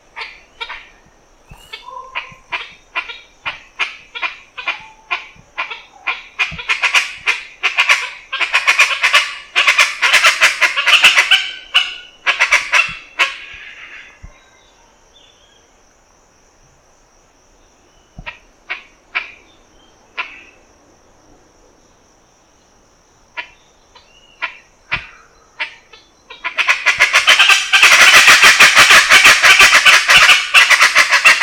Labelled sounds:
Scaled Chachalaca (Ortalis squamata)
- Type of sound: call, song
- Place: Campeche, Florianópolis, Santa Catarina state, Brazil
- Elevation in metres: 300
- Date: 2016-01-01 08:30